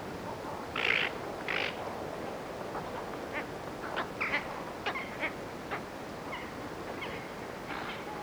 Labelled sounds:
Western Cattle Egret (Bubulcus ibis)
- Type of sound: nocturnal flight call
- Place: Arrondissement de Quimper (near Pont-Croix), Finistère, Bretagne, France
- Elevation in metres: 0
- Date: 2023-12-17 05:30